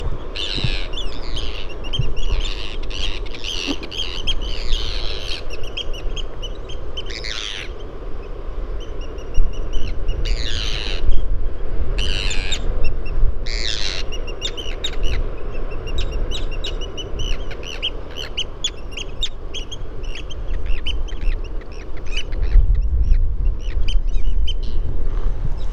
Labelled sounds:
Arctic Tern (Sterna paradisaea)
- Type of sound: flight call
- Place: Tory Island, County Donegal, County Donegal, Ireland
- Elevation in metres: 10
- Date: 2021-06-05 13:00